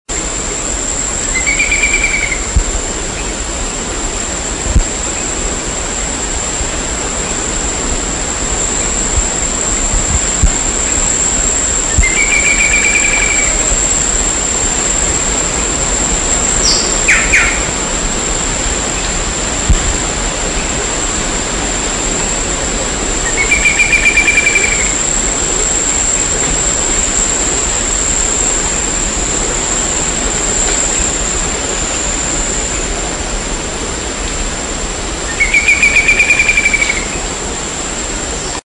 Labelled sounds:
Dusky Antbird (Cercomacroides tyrannina)
- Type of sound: song
- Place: Monte Alegre, state of Pará, Brazil
- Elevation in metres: 100
- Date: 2006-09-22 07:00
- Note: sand forest